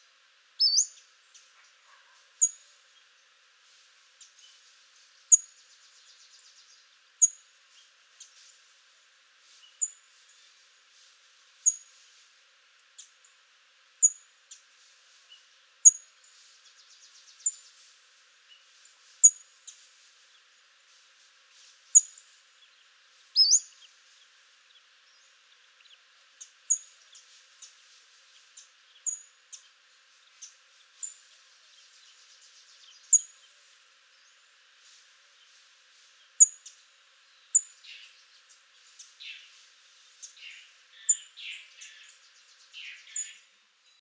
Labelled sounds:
Pacific-slope Flycatcher (Empidonax difficilis)
- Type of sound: call